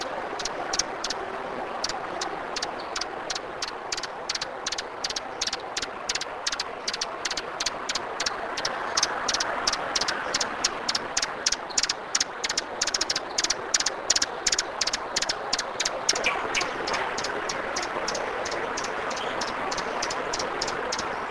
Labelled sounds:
Rufous-tailed Hummingbird (Amazilia tzacatl)
- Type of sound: song
- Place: Altamira Edo Barinas, Venezuela
- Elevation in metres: 750
- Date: 2008-01-17 09:30